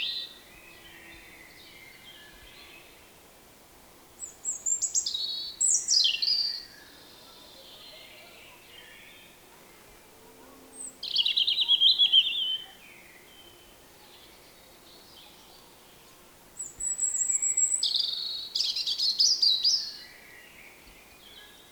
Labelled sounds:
European Robin (Erithacus rubecula)
- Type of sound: song